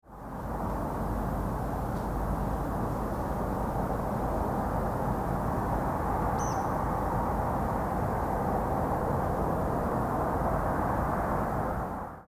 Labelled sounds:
Tree Pipit (Anthus trivialis)
- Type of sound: flight call, nocturnal flight call
- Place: Helsinki, Helsinki, Uusimaa, Finland
- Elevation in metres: 40
- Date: 2019-08-17 04:05